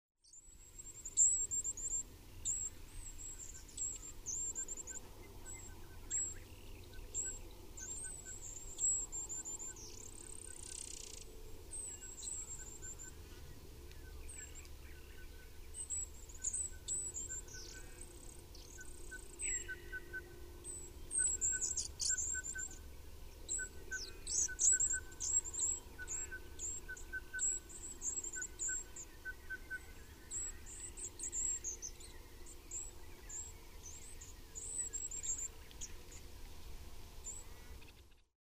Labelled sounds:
Purple-backed Fairywren (Malurus assimilis)
- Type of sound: call
- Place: Gluepot Reserve, South Australia, Australia
- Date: 2023-10-21 09:00